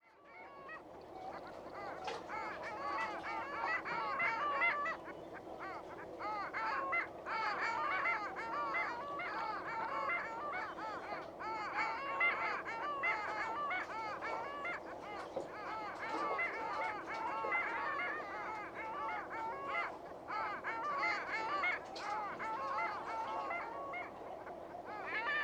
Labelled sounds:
Long-tailed Duck (Clangula hyemalis)
- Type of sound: song
- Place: Hel, Powiat pucki, Pomorskie, Poland
- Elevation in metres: 0
- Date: 2023-03-08 16:39